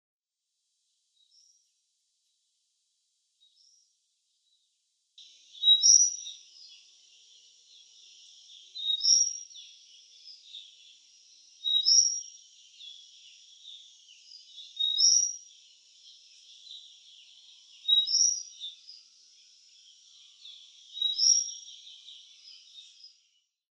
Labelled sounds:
Large-billed Leaf Warbler (Phylloscopus magnirostris)
- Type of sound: call
- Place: Deshadan Mountain Resort, Munnar, Idukki County, Kerala, India
- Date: 2017-04-14 17:00